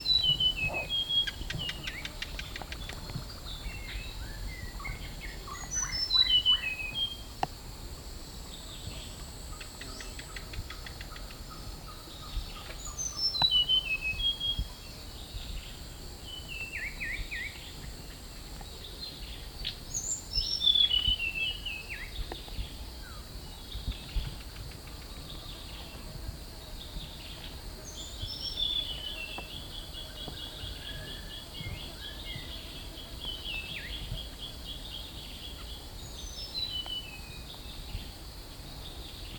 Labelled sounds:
Indochinese Blue Flycatcher (Cyornis sumatrensis)
- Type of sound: song
- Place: Prek Prasab, Kratié Province, Cambodia
- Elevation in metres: 40
- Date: 2018-05-01 08:00